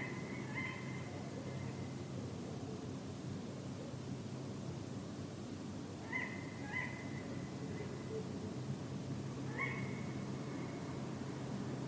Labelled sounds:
Tawny Owl (Strix aluco)
- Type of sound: call